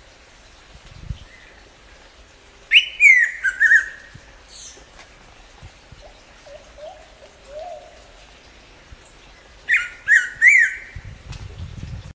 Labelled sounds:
Black-throated Grosbeak (Saltator fuliginosus)
- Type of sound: song